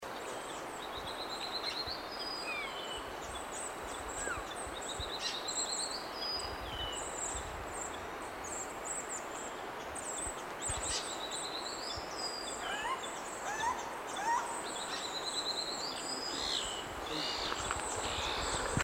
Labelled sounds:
Black-breasted Boatbill (Machaerirhynchus nigripectus)
- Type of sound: alarm
- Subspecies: saturatus
- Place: "Ambua Lodge" area, Southern Highlands Province, Papua New Guinea
- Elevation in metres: 2440
- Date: 1996-08-10
- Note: Reference: NG4: 1:10:00-1:10:50